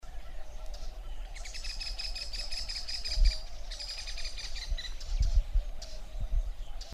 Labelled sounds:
African Grey Woodpecker (Dendropicos goertae)
- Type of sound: call, flight call
- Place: Niwadji, Extreme North, Cameroon
- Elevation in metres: 300
- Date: 1997-11-20 16:30